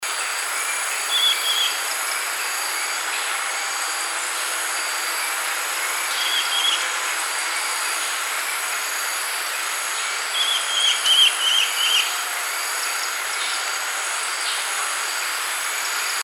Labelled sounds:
Bar-bellied Cuckooshrike (Coracina striata)
- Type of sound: call
- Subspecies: sumatrensis
- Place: Taman Negara, Pahang, Malaysia
- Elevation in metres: 100
- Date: 2014-03-24 14:05
- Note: Poor views obtained - bird in same small group as XC203266. Identification kindly verified by James Eaton